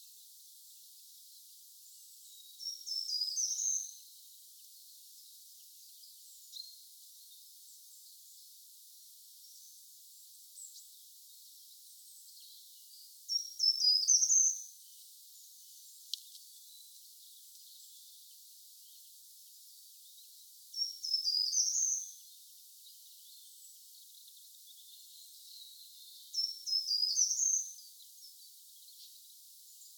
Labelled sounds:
Short-toed Treecreeper (Certhia brachydactyla)
- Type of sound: song